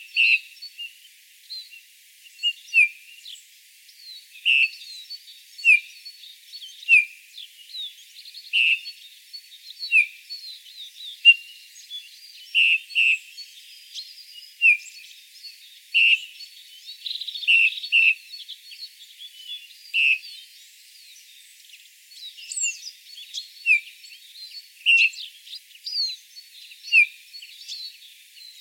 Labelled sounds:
Eurasian Bullfinch (Pyrrhula pyrrhula)